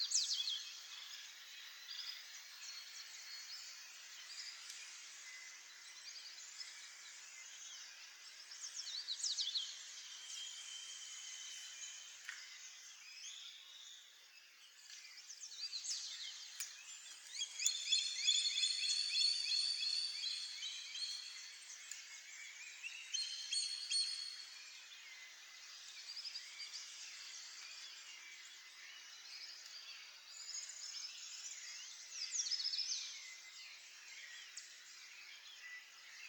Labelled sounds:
Common Black Hawk (Buteogallus anthracinus)
- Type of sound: song